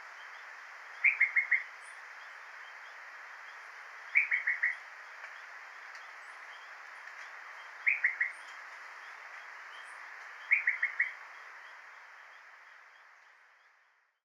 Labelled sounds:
Whiskered Wren (Pheugopedius mystacalis)
- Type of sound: call